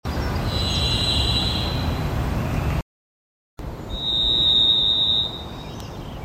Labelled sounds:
Varied Thrush (Ixoreus naevius)
- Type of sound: song
- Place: Sequoia Park, Humboldt County, California, United States
- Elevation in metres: 50
- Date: 2021-06-07 18:27